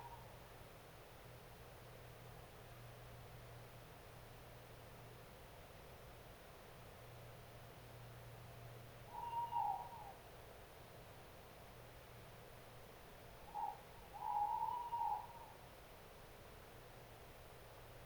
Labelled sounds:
Tawny Owl (Strix aluco)